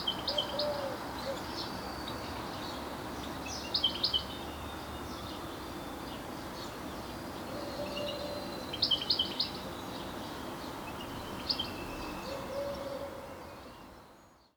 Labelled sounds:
European Goldfinch (Carduelis carduelis)